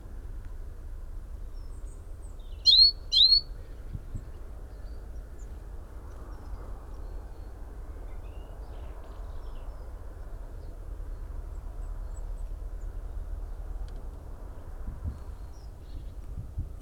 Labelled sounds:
Coal Tit (Periparus ater)
- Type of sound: call
- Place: Ryedale District (near West Lutton), North Yorkshire, England, United Kingdom
- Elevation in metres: 100
- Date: 2011-03-03 08:12